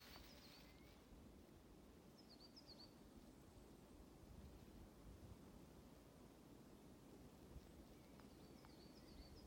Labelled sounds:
Coal Tit (Periparus ater)
- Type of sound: song
- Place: Uppsala, Uppsala, Uppsala län, Sweden
- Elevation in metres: 60
- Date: 2021-07-23 06:21
- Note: Bog in deep mixed forest